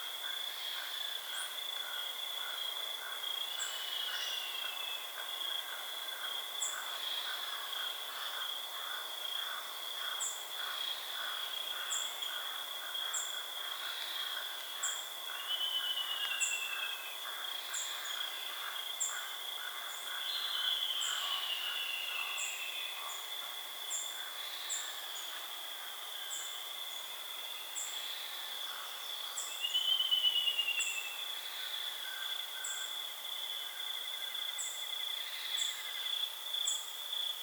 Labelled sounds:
Slaty-crowned Antpitta (Grallaricula nana)
- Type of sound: call
- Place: AICA La Patasola, Vereda Boquía, Salento, Quindio, Colombia
- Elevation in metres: 2300
- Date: 2010-04-22 06:10